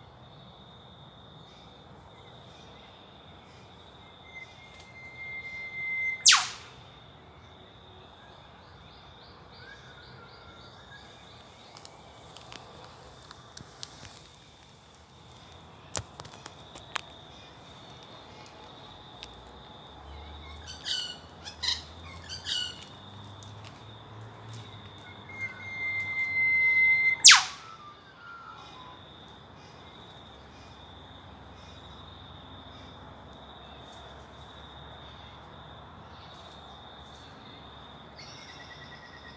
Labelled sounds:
Eastern Whipbird (Psophodes olivaceus)